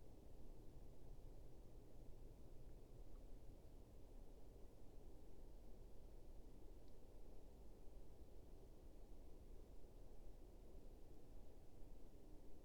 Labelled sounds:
Great Grey Owl (Strix nebulosa)
- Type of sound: song